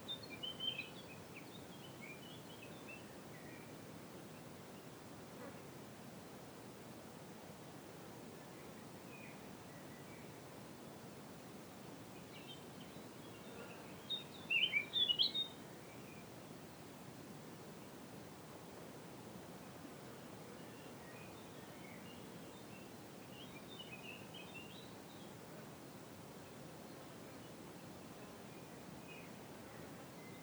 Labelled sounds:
Eurasian Blackcap (Sylvia atricapilla)